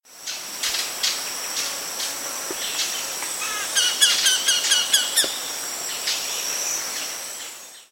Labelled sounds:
Bat Falcon (Falco rufigularis)
- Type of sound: song
- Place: Roura, Beauséjour, French Guiana
- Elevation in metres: 110
- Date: 2019-10-06 16:00